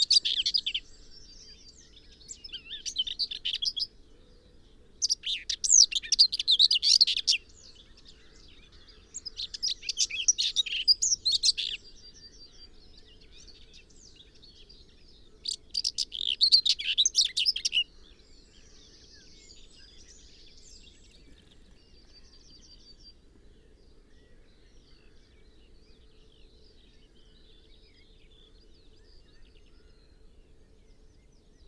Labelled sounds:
Common Whitethroat (Curruca communis)
- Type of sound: song
- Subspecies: communis
- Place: Ryedale District, (near West Lutton), North Yorkshire, England, United Kingdom
- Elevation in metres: 100
- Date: 2019-05-22 06:03